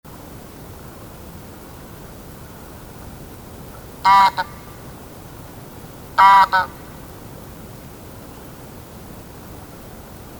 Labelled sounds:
Greylag Goose (Anser anser)
- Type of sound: call
- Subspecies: anser
- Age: adult
- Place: Loch Ruadhainn, Highland, Scotland, United Kingdom
- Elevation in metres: 220
- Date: 2021-03-16 19:59